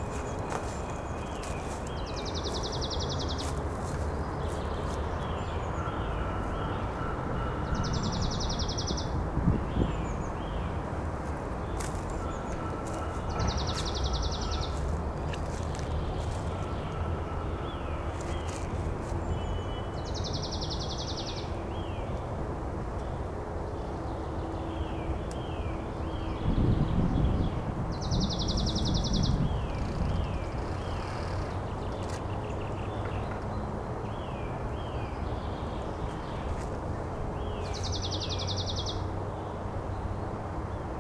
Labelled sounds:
Marsh Tit (Poecile palustris)
- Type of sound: song